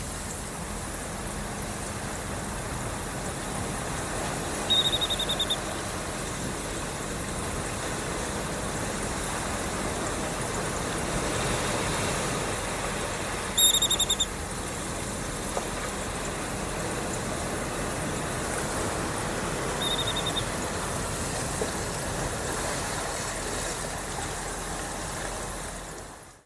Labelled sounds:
Eurasian Whimbrel (Numenius phaeopus)
- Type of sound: begging call